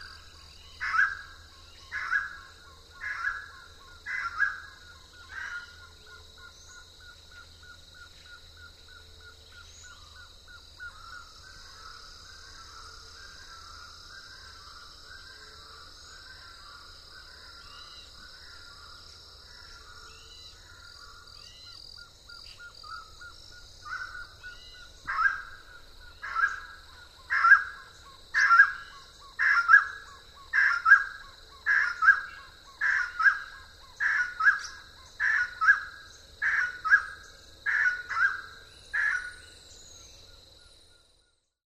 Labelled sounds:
Buffy-crowned Wood Partridge (Dendrortyx leucophrys)
- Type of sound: song